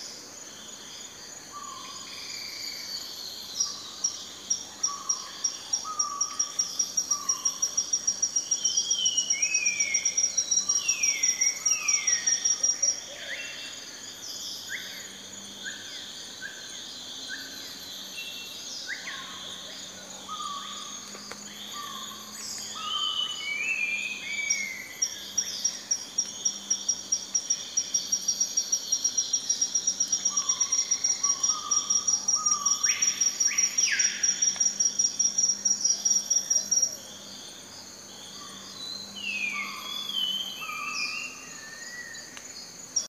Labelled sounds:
Red-and-black Grosbeak (Periporphyrus erythromelas)